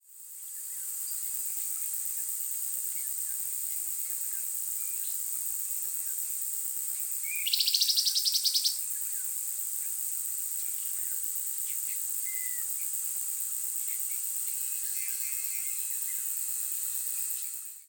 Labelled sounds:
Black-browed Fulvetta (Alcippe grotei)
- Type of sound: call, subsong
- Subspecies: grotei
- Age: adult
- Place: Bach Ma National Park, Vietnam
- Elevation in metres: 1000
- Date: 2022-06-03 13:00